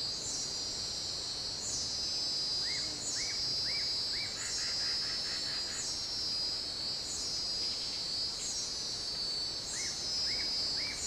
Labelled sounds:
Pearly Antshrike (Megastictus margaritatus)